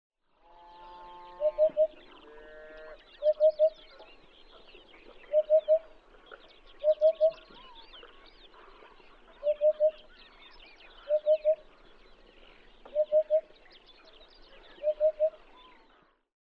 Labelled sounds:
Eurasian Hoopoe (Upupa epops)
- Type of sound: song
- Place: Taukum desert, Kazakhstan
- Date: 2023-05-25 05:30